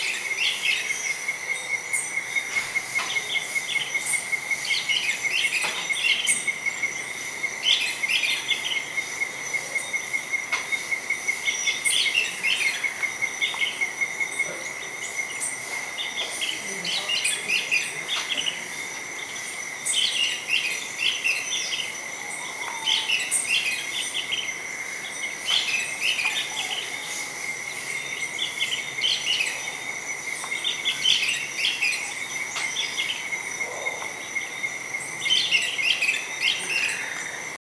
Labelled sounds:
Loggerhead Kingbird (Tyrannus caudifasciatus)
- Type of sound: call